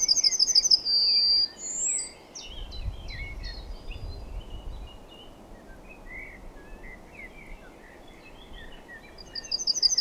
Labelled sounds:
Yellowhammer (Emberiza citrinella)
- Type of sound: song